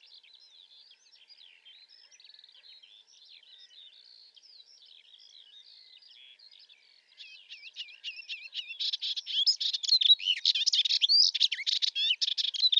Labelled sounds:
Melodious Warbler (Hippolais polyglotta)
- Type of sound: song